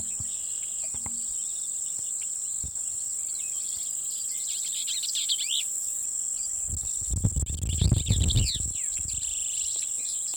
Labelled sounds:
Bell's Vireo (Vireo bellii)
- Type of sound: song
- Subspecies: bellii
- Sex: male
- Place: 4 (near Mansfield), Red River Parish, Louisiana, United States
- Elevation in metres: 40
- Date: 2015-06-28 09:40
- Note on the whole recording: Fol xc 268656 Breeding. Song from male begins at 0:04 Not noted on day of recording but possible low "song" from unseen female at/ after 0:22